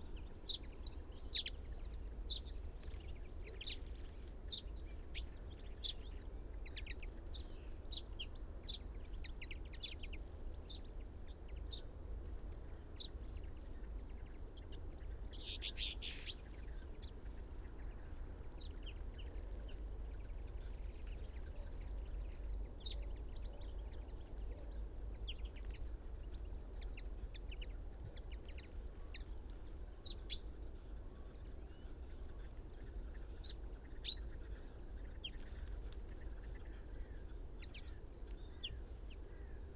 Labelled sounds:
European Goldfinch (Carduelis carduelis)